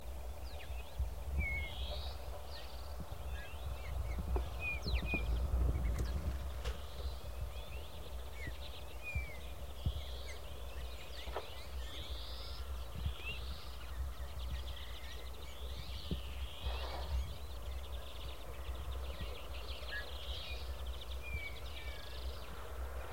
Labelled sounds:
Eurasian Bullfinch (Pyrrhula pyrrhula)
- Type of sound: song
- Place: Straumsbukta, Norway
- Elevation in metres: 25
- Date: 2011-03-13
- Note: Zoom H4n 2xBehringer C-2 Telinga parabol